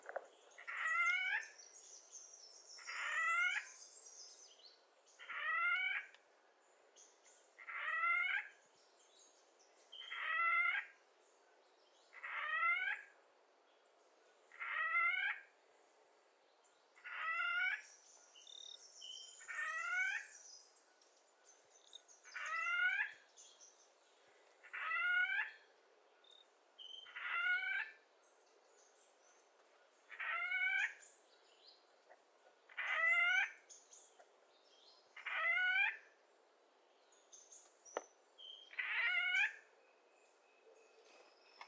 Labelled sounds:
Ruddy Foliage-gleaner (Clibanornis rubiginosus)
- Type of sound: song
- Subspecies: rubiginosus
- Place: Mindo (near San Carlos), Cantón San Miguel de Los Bancos, Pichincha, Ecuador
- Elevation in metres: 1400
- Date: 2023-08-10 08:00